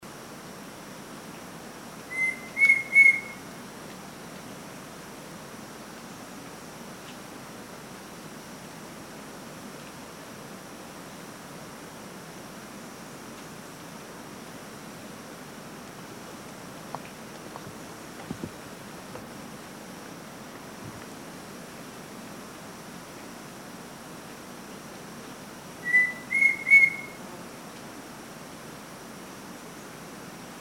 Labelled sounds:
White-bellied Antpitta (Grallaria hypoleuca)
- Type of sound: song
- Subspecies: castanea
- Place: Zamora-Chinchipe: Reserva Tapichalaca, near Q. Cristopher Parson, Ecuador
- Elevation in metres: 2090
- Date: 2004-11-10 17:20